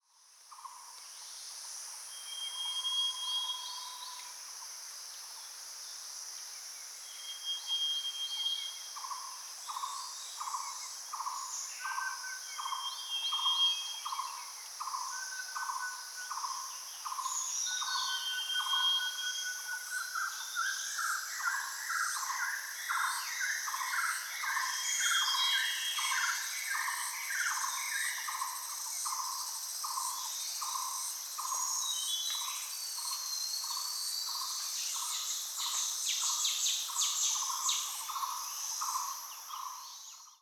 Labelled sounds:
Green Cochoa (Cochoa viridis)
- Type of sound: song
- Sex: female
- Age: adult
- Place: Doi Suthep-Pui NP, Thailand
- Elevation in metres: 1600
- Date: 2022-04-09 10:30